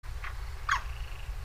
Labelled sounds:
Common Moorhen (Gallinula chloropus)
- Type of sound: call
- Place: doñana visitable, sevilla, andalucía, Spain
- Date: 2017-04-07